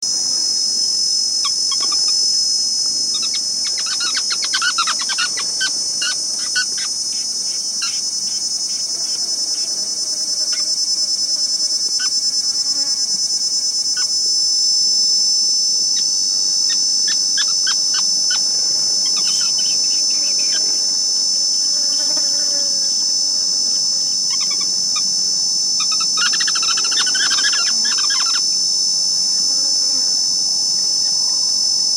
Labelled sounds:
Sociable Weaver (Philetairus socius)
- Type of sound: call
- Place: Benfontijn Gamereserve, Lejweleputswa, Free State, South Africa
- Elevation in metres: 1200
- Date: 2013-01-12